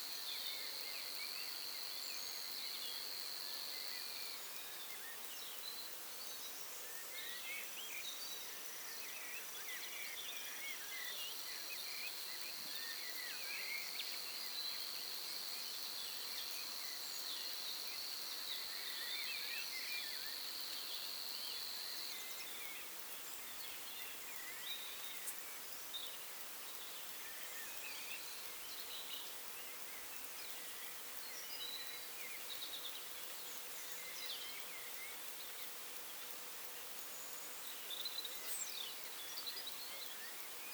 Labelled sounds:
Savi's Warbler (Locustella luscinioides)